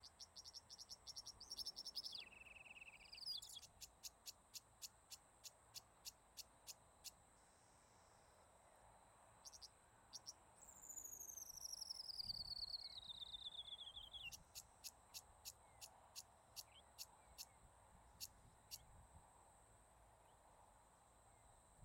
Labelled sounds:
Tawny Grassbird (Cincloramphus timoriensis)
- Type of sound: song
- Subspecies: alisteri
- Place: Jerseyville, Kempsey Shire Council, New South Wales, Australia
- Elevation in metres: 0
- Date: 2012-12-27 14:00